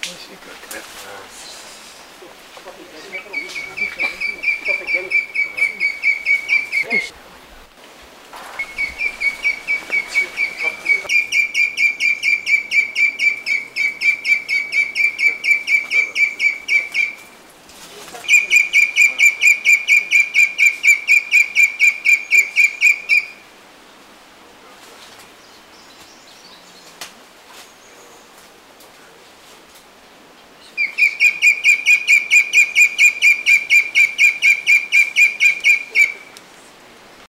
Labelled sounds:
Madagascar Wood Rail (Mentocrex kioloides)